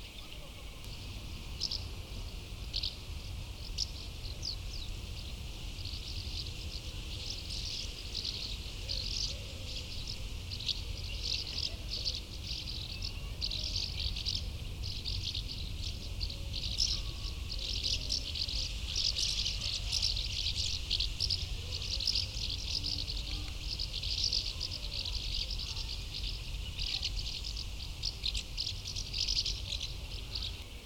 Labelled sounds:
Common House Martin (Delichon urbicum)
- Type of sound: flight call